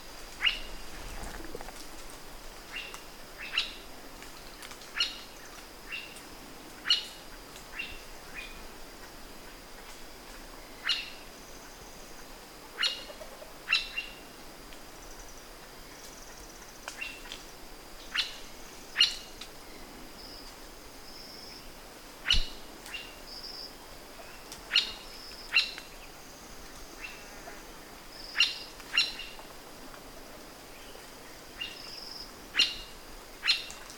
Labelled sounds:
Baumann's Olive Greenbul (Phyllastrephus baumanni)
- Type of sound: call
- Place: Kalakpa Forest, Ghana
- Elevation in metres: 70
- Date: 2018-02-16 10:30